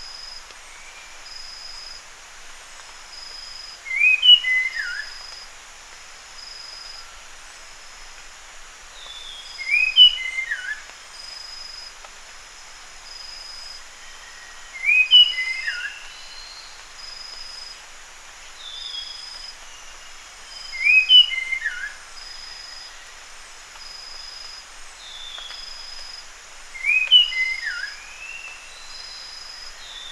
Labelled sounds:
White-necked Babbler (Stachyris leucotis)
- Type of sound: song